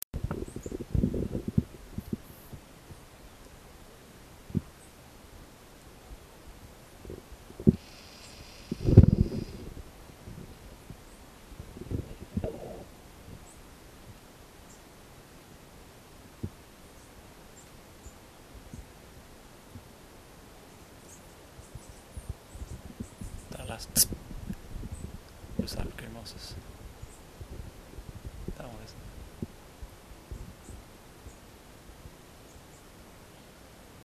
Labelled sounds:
Lacrimose Mountain Tanager (Anisognathus lacrymosus)
- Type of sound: call, song
- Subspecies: olivaceiceps
- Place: La Lana, San Pedro de los Milagros, Antioquia, Colombia
- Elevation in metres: 2750